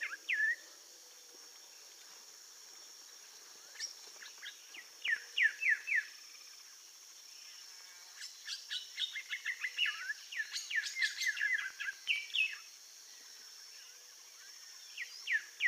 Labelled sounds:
Blue-grey Saltator (Saltator coerulescens)